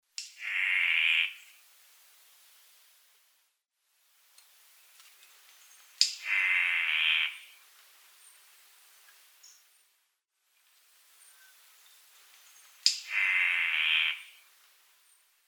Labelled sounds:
Inca Jay (Cyanocorax yncas)
- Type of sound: call, calls
- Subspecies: yncas
- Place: Napo: 'Cabañas San Isidro', 1-2 km SW Cosanga, Ecuador
- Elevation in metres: 2050